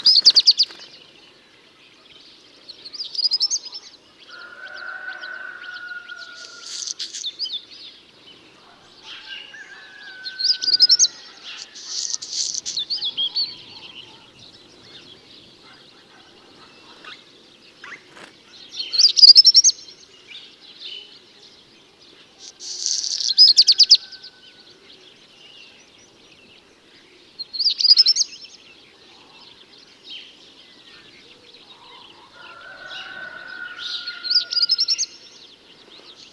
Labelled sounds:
Black Redstart (Phoenicurus ochruros)
- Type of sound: song